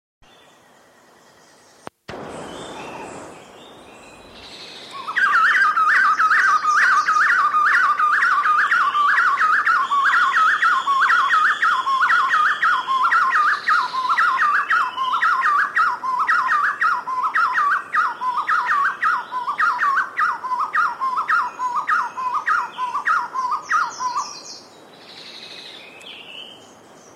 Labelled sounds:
Chestnut Wood Quail (Odontophorus hyperythrus)
- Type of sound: song
- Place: RNA El Mirador, Génova, Quindío, Colombia
- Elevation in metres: 2800
- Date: 2007-06-06
- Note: same bird as XC16846. recorded just south of the reserve